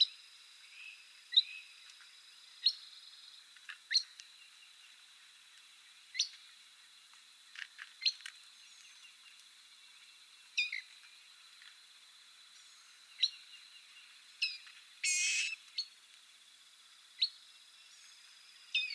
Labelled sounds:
Blue-grey Gnatcatcher (Polioptila caerulea)